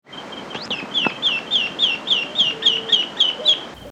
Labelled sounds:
Rufous Gnateater (Conopophaga lineata)
- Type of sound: song
- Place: Serra da Canastra, Minas Gerais, Brazil
- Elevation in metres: 1400
- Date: 2006-07-24 7:30
- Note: Answer to play back. The bird was at the border of a small natural forest patch (c. 20 ha) within a grassland (cerrado campo limpo) matrix. Interestingly, this song is slower than the ones of southern populations (northern Sao Paulo to Argentina)